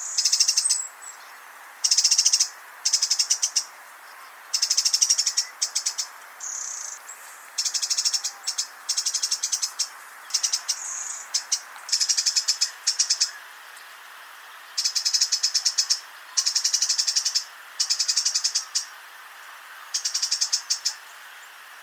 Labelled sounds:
Eurasian Wren (Troglodytes troglodytes)
- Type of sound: alarm call